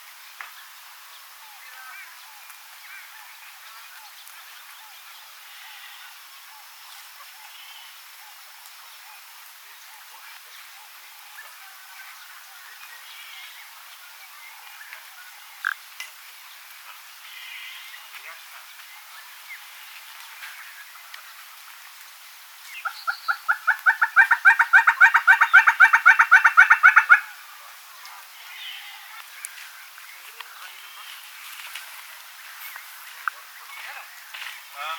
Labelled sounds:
Northern Red-billed Hornbill (Tockus erythrorhynchus)
- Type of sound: call